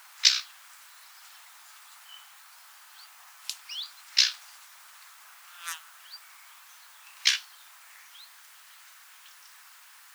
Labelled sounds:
Eurasian Reed Warbler (Acrocephalus scirpaceus)
- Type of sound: alarm call